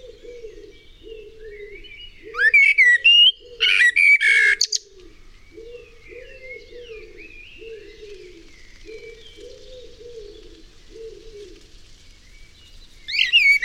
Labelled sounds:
Common Blackbird (Turdus merula)
- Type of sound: song